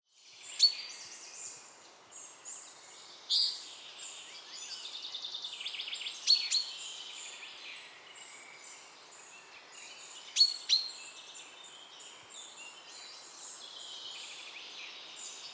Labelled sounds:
Common Chaffinch (Fringilla coelebs)
- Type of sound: call
- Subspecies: transcaspia
- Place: Naharkhoran trail, Gorgan, Golestan Province, Iran
- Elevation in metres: 650
- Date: 2022-04-26 07:30